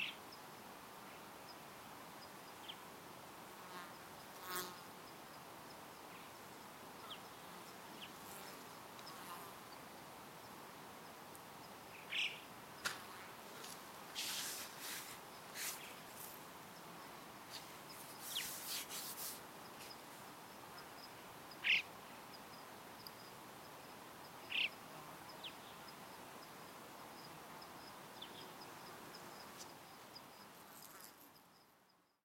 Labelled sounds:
Alpine Chough (Pyrrhocorax graculus)